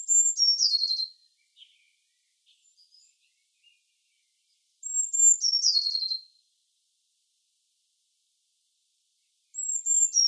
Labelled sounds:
Eurasian Blue Tit (Cyanistes caeruleus)
- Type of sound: song